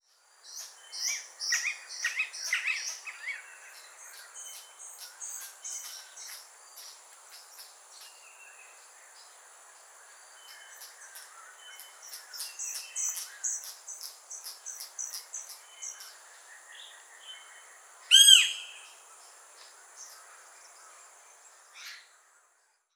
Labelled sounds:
Banded Woodpecker (Chrysophlegma miniaceum)
- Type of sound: call, song
- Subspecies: malaccense
- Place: Dairy Farm Nature Park, Singapore
- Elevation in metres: 40
- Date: 2023-01-28 09:00